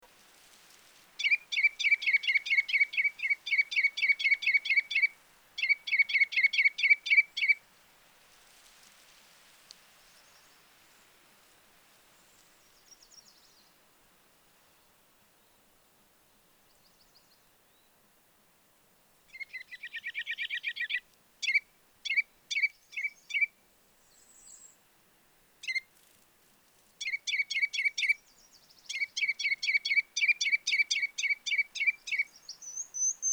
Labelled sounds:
Ruby-crowned Kinglet (Corthylio calendula)
- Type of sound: call, song
- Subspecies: calendula
- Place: Whyte Road, Lake Co., Minnesota, United States
- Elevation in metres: 575
- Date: 2012-06-05 15:00
- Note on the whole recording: calls and song from the same bird as XC104679, in response to playback